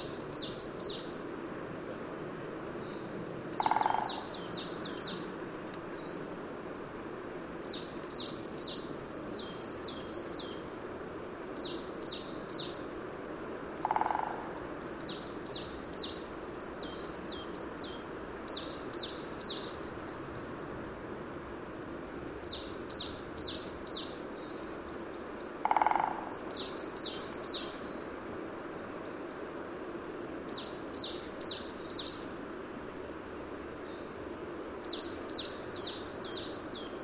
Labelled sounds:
Great Spotted Woodpecker (Dendrocopos major)
- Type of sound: drumming